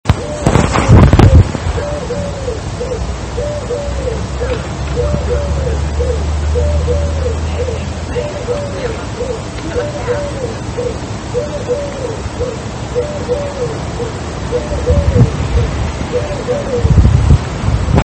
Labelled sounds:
Eurasian Collared Dove (Streptopelia decaocto)
- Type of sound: song
- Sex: male
- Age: adult
- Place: Fagersta, Fagersta Municipality, Västmanlands län, Sweden
- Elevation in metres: 90
- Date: 2020-05-20 14:30